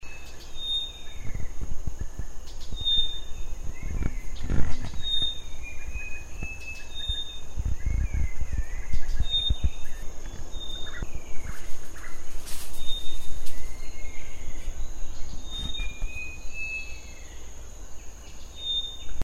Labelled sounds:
Jameson's Wattle-eye (Platysteira jamesoni)
- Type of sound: call
- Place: Mabira forest, Mukono, Central Region, Uganda
- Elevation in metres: 1200
- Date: 2014-04-04 10:00